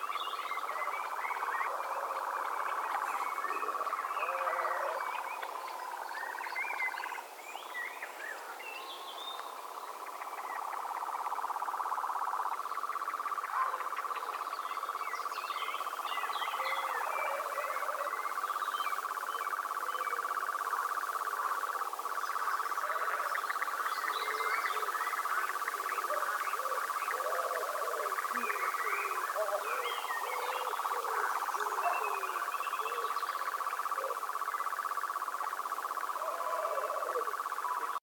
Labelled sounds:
European Nightjar (Caprimulgus europaeus)
- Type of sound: song